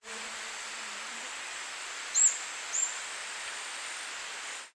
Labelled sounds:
Rufous-breasted Piculet (Picumnus rufiventris)
- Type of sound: song
- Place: Amazon Manu Lodge, Madre de Dios, Peru
- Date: 2009-07-23 10:00
- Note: ID certainty 100%. (Archiv. tape 543 side A track 173 seq. A)